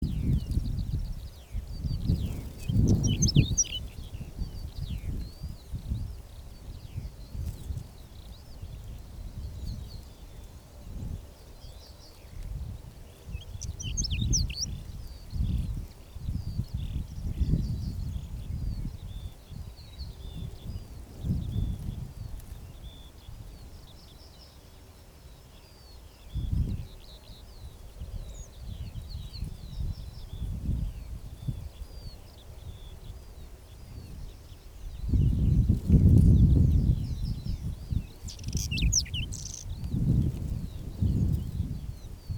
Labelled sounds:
Whinchat (Saxicola rubetra)
- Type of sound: song
- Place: Sursky District, Ulyanovskaya oblast', Russian Federation
- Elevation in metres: 110
- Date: 2019-05-22 06:00